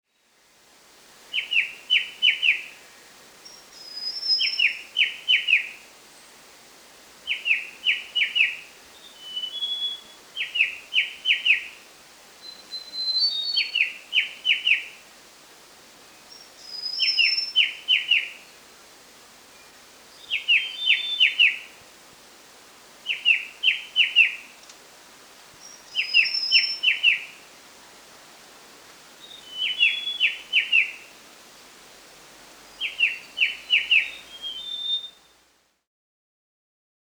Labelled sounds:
Blyth's Shrike-babbler (Pteruthius aeralatus)
- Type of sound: song
- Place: Mount Kinabalu, Sabah, Borneo, Malaysia
- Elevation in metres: 1700